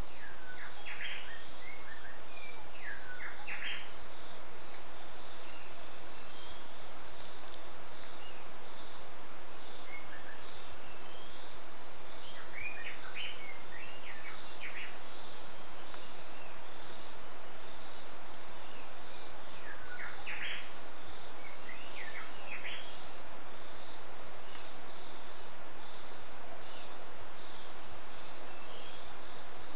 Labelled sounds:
Chestnut-capped Brushfinch (Arremon brunneinucha)
- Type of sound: song